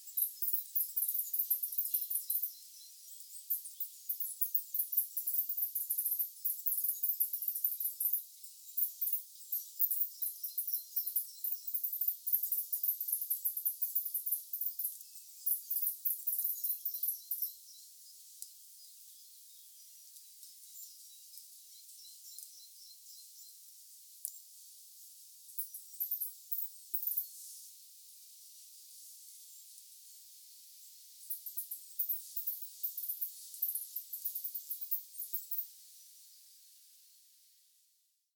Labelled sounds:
Mediterranean Flycatcher (Muscicapa tyrrhenica)
- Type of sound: song